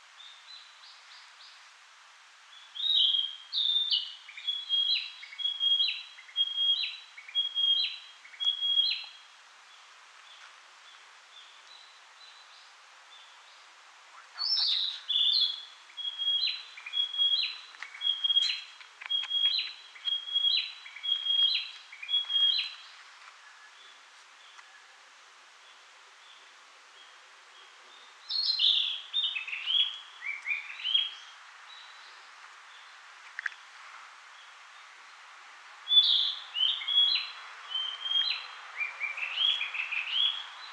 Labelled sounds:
Narcissus Flycatcher (Ficedula narcissina)
- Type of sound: song